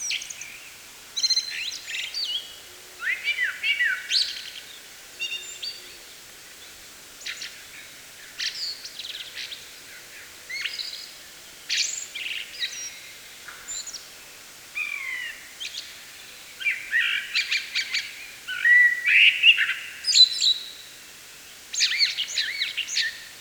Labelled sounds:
Song Thrush (Turdus philomelos)
- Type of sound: song